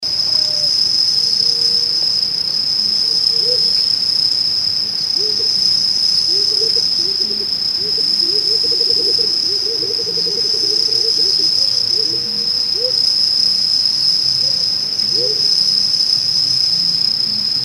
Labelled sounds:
Whooping Motmot (Momotus subrufescens)
- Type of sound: song
- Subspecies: argenticinctus
- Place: Pichincha: ridge between Río Mindo and Río Nambillo, 3 km SE Mindo, Ecuador
- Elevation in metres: 1450
- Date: 1993-11-12